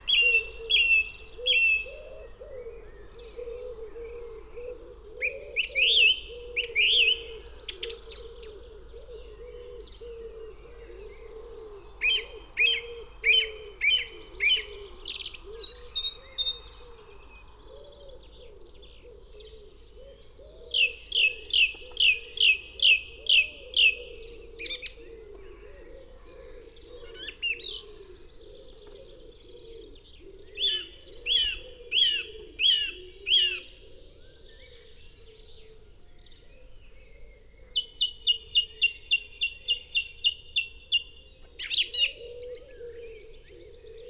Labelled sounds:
Song Thrush (Turdus philomelos)
- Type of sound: call, song
- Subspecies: clarkei
- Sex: male
- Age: adult
- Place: Ryedale District (near Helperthorpe), North Yorkshire, England, United Kingdom
- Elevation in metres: 80
- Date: 2023-04-09 06:31